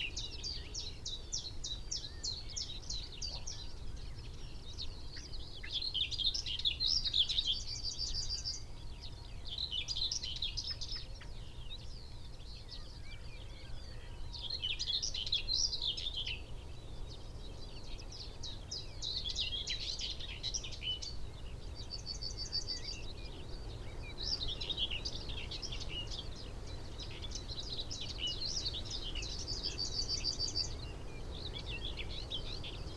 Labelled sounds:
Common Chiffchaff (Phylloscopus collybita)